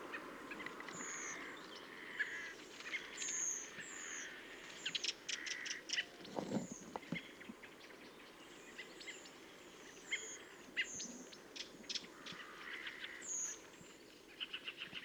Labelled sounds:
Redwing (Turdus iliacus)
- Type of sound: flight call
- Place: Armorique Natural Regional Park (near Ouessant), Finistère, Bretagne, France
- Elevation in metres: 30
- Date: 2018-11-01 09:00